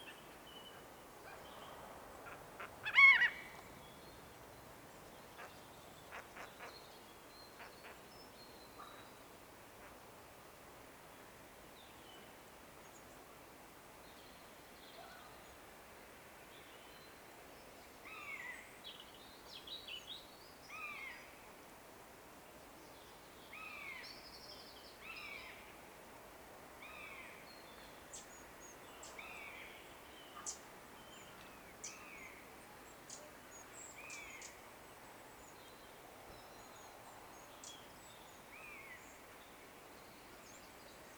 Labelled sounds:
Common Buzzard (Buteo buteo)
- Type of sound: call